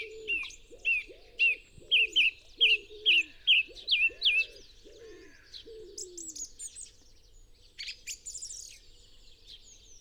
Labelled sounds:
Song Thrush (Turdus philomelos)
- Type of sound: song
- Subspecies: clarkei
- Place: Ryedale District (near Helperthorpe), North Yorkshire, England, United Kingdom
- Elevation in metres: 80
- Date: 2023-05-04 06:42